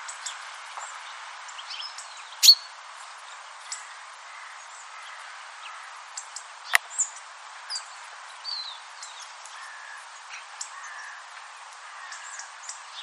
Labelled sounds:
Hawfinch (Coccothraustes coccothraustes)
- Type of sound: call